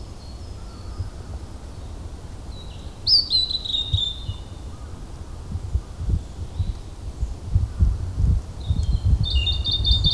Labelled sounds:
Blue-and-white Flycatcher (Cyanoptila cyanomelana)
- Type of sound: song